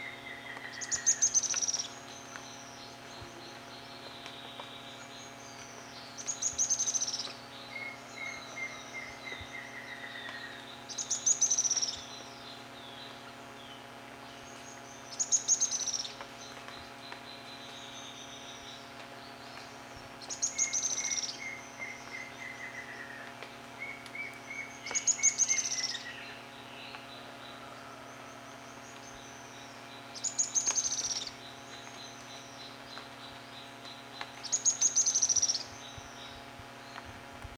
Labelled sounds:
Pallid Spinetail (Cranioleuca pallida)
- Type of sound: song